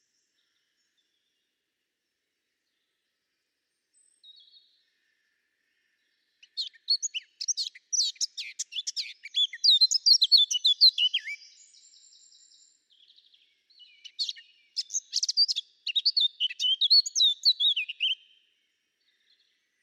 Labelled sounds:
Eurasian Blackcap (Sylvia atricapilla)